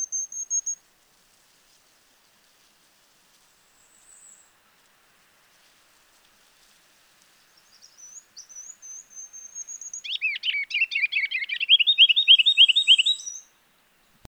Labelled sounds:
Ruby-crowned Kinglet (Corthylio calendula)